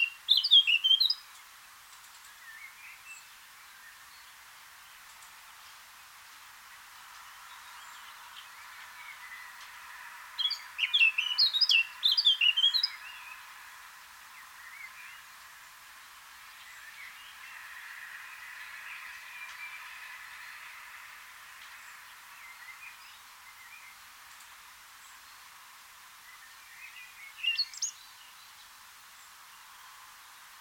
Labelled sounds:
Eurasian Blackcap (Sylvia atricapilla)
- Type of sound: song